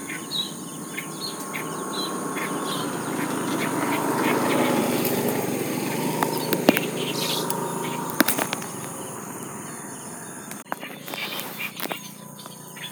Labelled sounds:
Clamorous Reed Warbler (Acrocephalus stentoreus)
- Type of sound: song